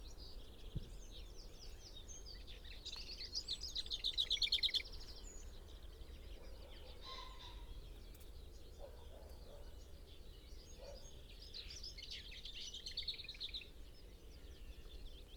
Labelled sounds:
Lesser Whitethroat (Curruca curruca)
- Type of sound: song
- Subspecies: curruca
- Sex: male
- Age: adult
- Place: Ryedale District, (near Weaverthorpe), North Yorkshire, England, United Kingdom
- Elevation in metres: 90
- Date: 2020-06-02 08:41